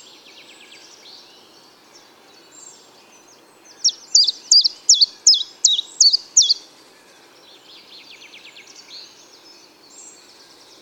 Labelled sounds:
Common Chiffchaff (Phylloscopus collybita)
- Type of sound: song